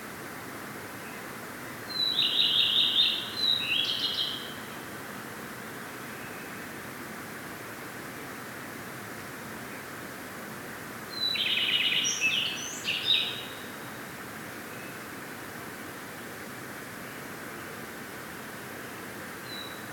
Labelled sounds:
Common Redstart (Phoenicurus phoenicurus)
- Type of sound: song